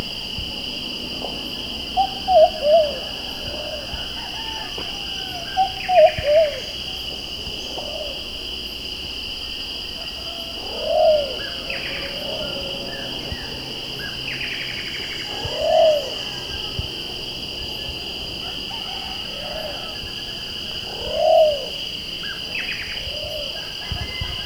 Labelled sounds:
Plumbeous Pigeon (Patagioenas plumbea)
- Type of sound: song
- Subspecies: pallescens
- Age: adult
- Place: Plataforma, San Martin, Peru
- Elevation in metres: 1600
- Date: 2022-11-09 07:00